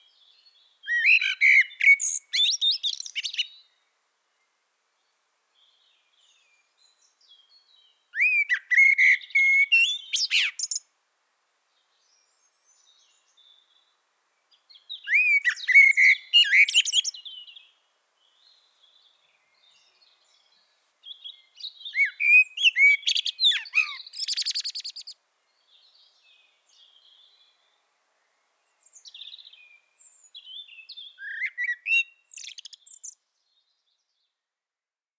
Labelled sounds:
Common Blackbird (Turdus merula)
- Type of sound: song